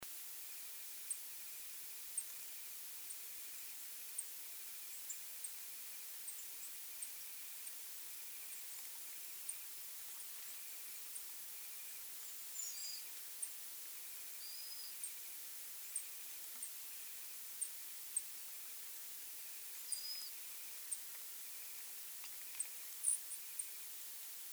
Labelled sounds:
Yellow-scarfed Tanager (Iridosornis reinhardti)
- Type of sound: call
- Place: Camp Buena Vista Social Club, E slope Cerro Patricia, Bosque de Proteccion Alto Mayo, San Martin, Peru
- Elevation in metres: 2750
- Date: 2002-06-26 12:00
- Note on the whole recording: Natural vocalizations (very high 'ti' and 'tip' calls) from several individuals that were part of a mixed-species flock (several confusing louder vocalizations were removed) that moved through taller (5-10m canopy) cloud forest on slope